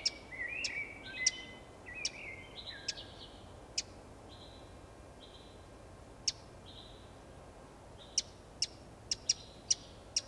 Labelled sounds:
Eurasian Wren (Troglodytes troglodytes)